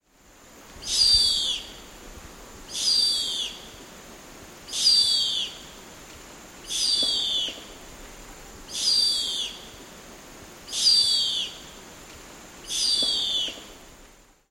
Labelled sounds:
Harpy Eagle (Harpia harpyja)
- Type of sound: call
- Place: Rio Grande forest reserve, Bolívar, Venezuela
- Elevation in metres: 160
- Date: 2015-02-01 00:00